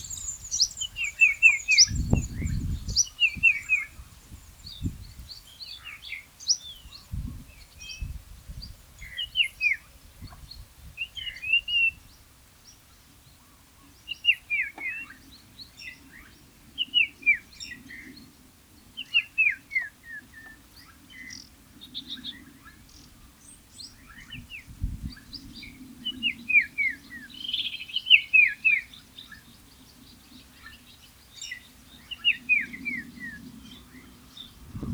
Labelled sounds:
Common Iora (Aegithina tiphia)
- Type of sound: song